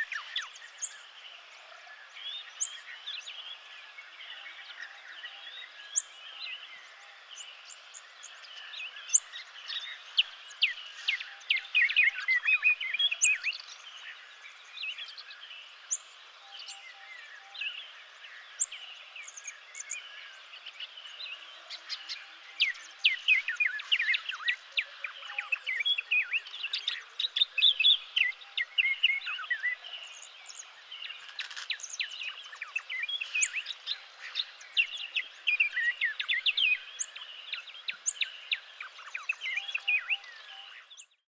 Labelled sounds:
Moustached Grass Warbler (Melocichla mentalis)